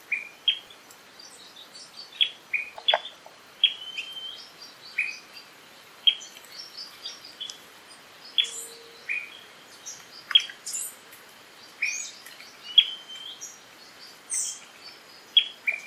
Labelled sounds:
Small-billed Elaenia (Elaenia parvirostris)
- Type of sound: call
- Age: adult
- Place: Itauçu, Fazenda Serrinha-Goiás, Brazil
- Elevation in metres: 850
- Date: 2022-07-07 9:48